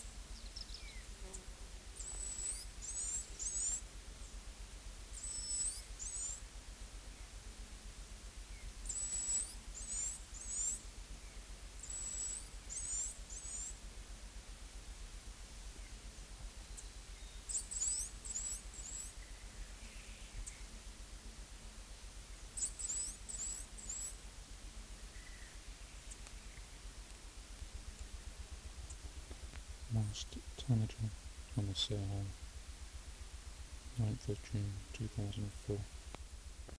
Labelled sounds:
Masked Tanager (Stilpnia nigrocincta)
- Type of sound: call